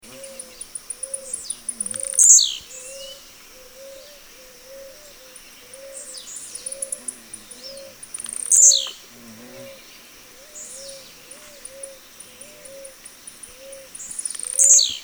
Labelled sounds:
Blue-black Grassquit (Volatinia jacarina)
- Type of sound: canto
- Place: Serra da Curiosidade, Carolina-MA, Maranhão, Brazil
- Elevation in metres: 330
- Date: 2016-04-16 07:40
- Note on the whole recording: habitat:Mata Úmida de Baixão; recorder:Sony PCM-M10; microphone:Sennheiser ME-066; volume setting:6.; weather:Ensolarado